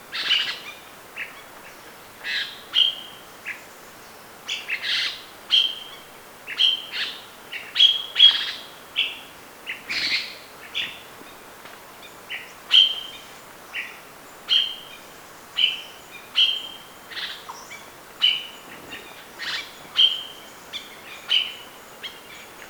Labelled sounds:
Ashy Bulbul (Hemixos flavala)
- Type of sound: song